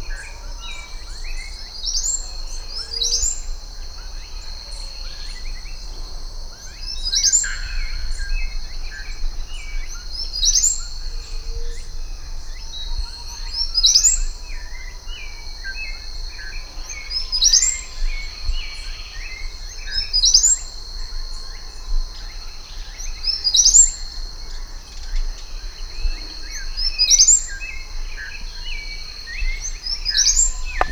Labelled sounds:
Cabanis's Wren (Cantorchilus modestus)
- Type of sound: song
- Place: Puntarenas, Costa Rica
- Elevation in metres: 1400
- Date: 2013-05-30 16:10